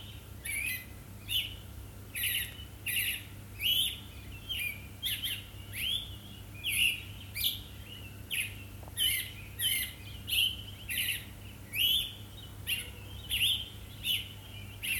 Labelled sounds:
Austral Thrush (Turdus falcklandii)
- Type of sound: song